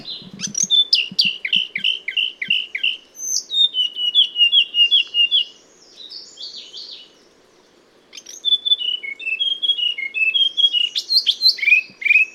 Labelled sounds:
Chinese Blue Flycatcher (Cyornis glaucicomans)
- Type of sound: song
- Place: Longcangguo, China
- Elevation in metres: 1730
- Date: 2013-05-26 12:00